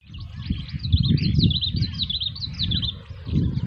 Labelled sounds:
Red-faced Crombec (Sylvietta whytii)
- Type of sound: song
- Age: adult
- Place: Mandegee farm, oloitoktok, Kenya
- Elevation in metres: 1500
- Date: 2021-10-10 08:12
- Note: singing while preening